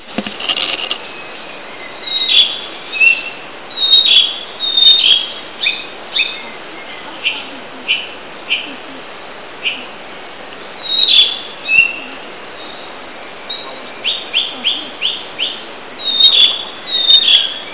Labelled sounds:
White-tailed Flycatcher (Cyornis concretus)
- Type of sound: song
- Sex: male
- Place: Borneo Rainforest Lodge, Danum Valley, Sabah, Borneo, Malaysia
- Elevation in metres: 150